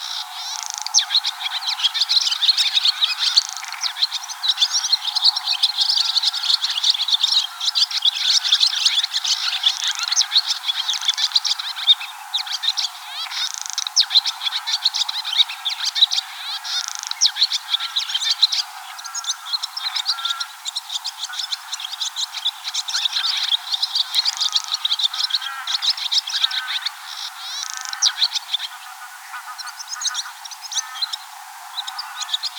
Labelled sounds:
Barn Swallow (Hirundo rustica)
- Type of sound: call, song
- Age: adult, juvenile
- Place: Tisnes farm, Tromsø, Troms og Finnmark, Norway
- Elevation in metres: 10
- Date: 2021-08-26 09:00
- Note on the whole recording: Zoom F4 EM-272 mounted on top of roof-rack on car